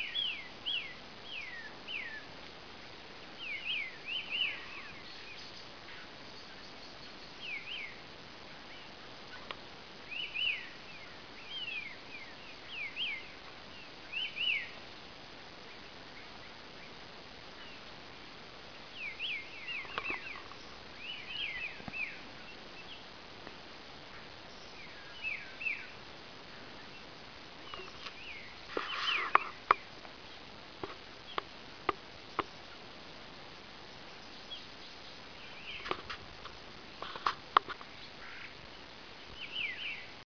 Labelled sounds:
Elliot's Laughingthrush (Trochalopteron elliotii)